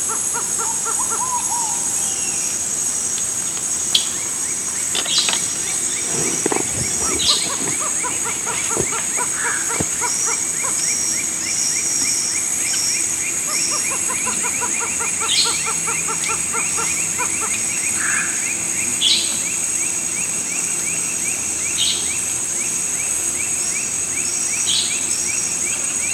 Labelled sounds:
Slaty-tailed Trogon (Trogon massena)
- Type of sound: male song